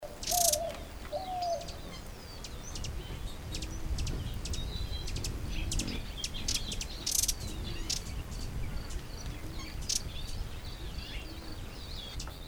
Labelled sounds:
Broad-billed Hummingbird (Cynanthus latirostris)
- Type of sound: call
- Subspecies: magicus
- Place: Portal, Arizona, United States
- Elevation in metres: 1400
- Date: 2011-06-22 12:29